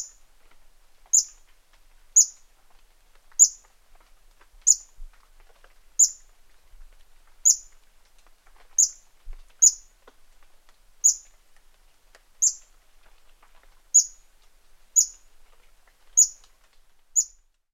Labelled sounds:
White-browed Spinetail (Hellmayrea gularis)
- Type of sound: call